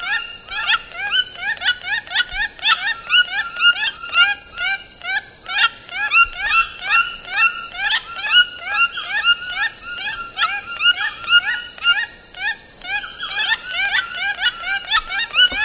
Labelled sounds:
White-throated Toucan (Ramphastos tucanus)
- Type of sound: song